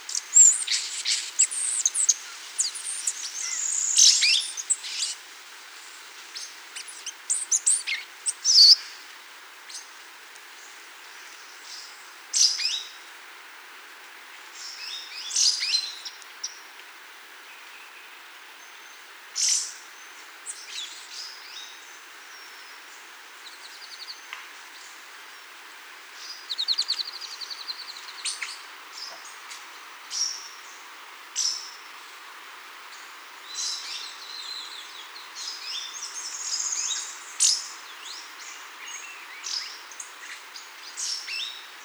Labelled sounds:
Yellow-green Grosbeak (Caryothraustes canadensis)